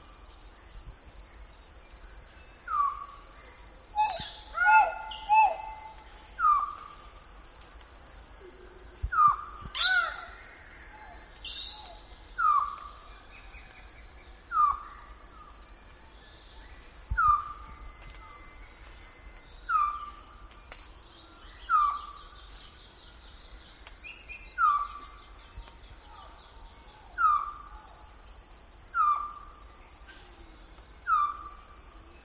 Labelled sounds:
Trumpet Manucode (Phonygammus keraudrenii)